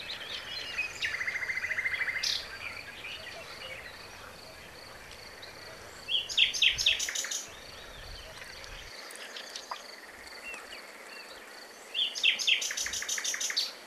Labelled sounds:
Common Nightingale (Luscinia megarhynchos)
- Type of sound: song